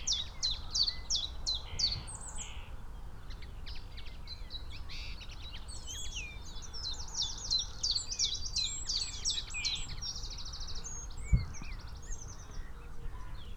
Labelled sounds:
Common Chiffchaff (Phylloscopus collybita)
- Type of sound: song